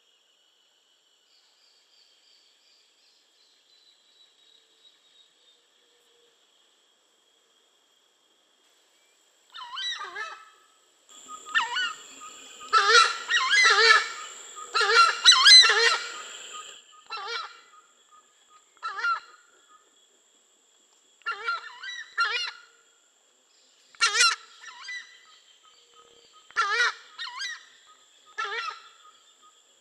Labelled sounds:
Southern Screamer (Chauna torquata)